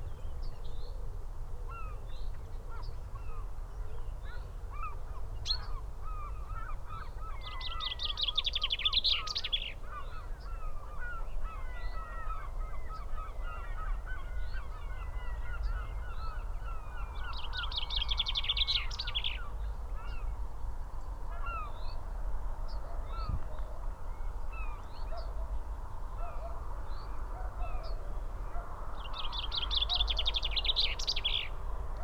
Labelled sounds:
Common Chaffinch (Fringilla coelebs)